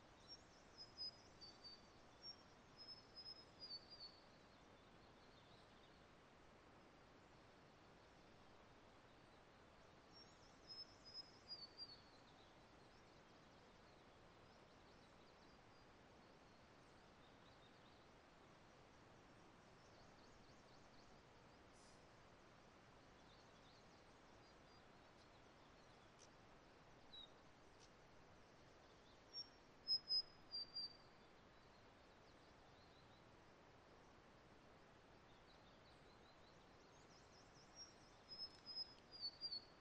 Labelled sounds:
Large-billed Leaf Warbler (Phylloscopus magnirostris)
- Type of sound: song